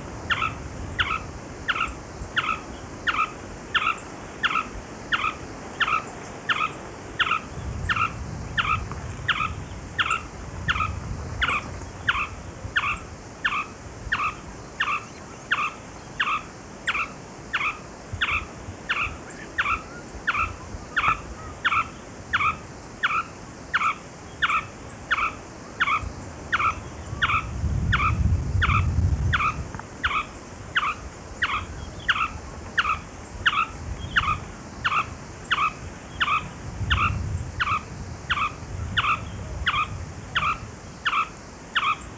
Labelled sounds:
Puna Tapaculo (Scytalopus simonsi)